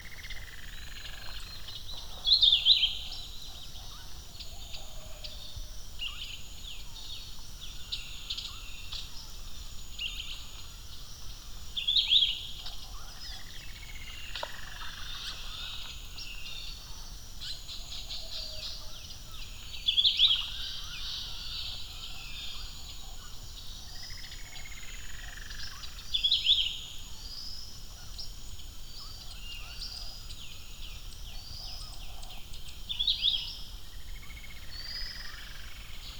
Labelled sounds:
Buff-cheeked Greenlet (Pachysylvia muscicapina)